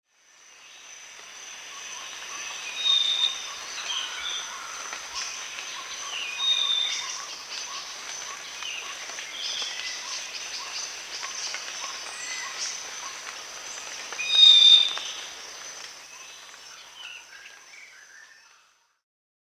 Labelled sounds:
Hairy-backed Bulbul (Tricholestes criniger)
- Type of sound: call
- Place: Danum Valley, Sabah, Borneo, Malaysia
- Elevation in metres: 240